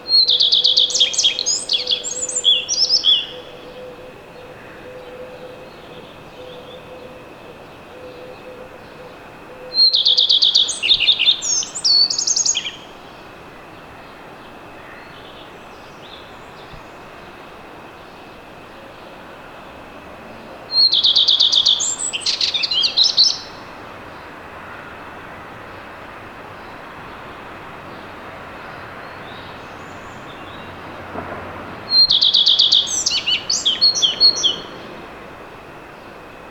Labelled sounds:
Common Redstart (Phoenicurus phoenicurus)
- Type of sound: song